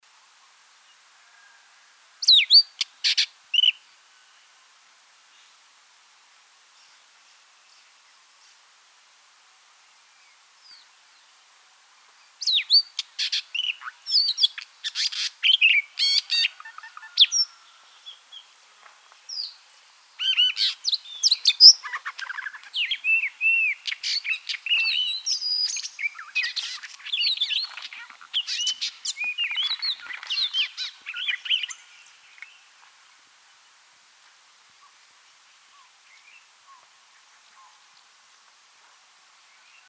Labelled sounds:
Mocking Cliff Chat (Thamnolaea cinnamomeiventris)
- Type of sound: song
- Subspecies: subrufipennis
- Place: Baringo Cliffs, Lake Baringo, Kenya
- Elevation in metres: 1000
- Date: 2018-11-20 06:58